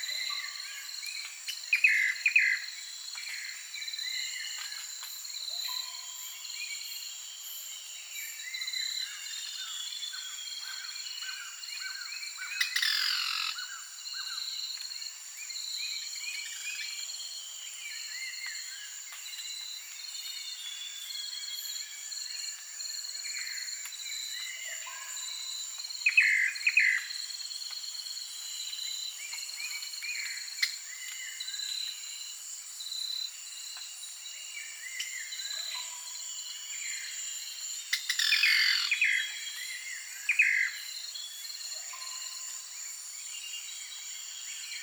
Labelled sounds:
Black-and-white Tody-Flycatcher (Poecilotriccus capitalis)